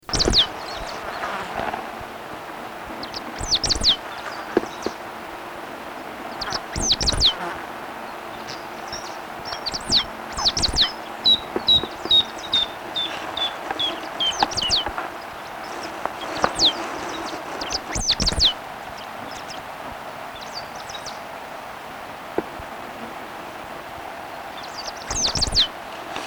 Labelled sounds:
Pampa Finch (Embernagra platensis)
- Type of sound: song
- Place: Argentina Provincia de Buenos Aires; Punta Rasa, Argentina